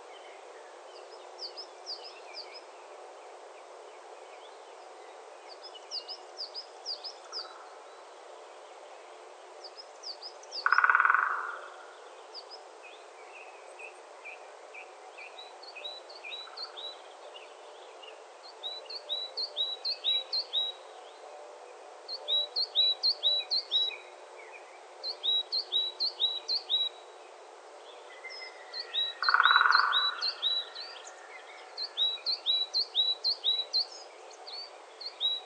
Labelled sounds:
Great Spotted Woodpecker (Dendrocopos major)